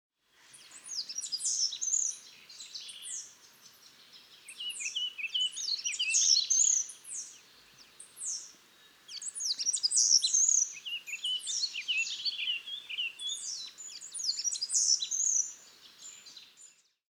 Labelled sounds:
Mountain Wren (Troglodytes solstitialis)
- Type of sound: song
- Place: Potreros de Yala, Jujuy, Argentina
- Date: 2013-10-19 08:00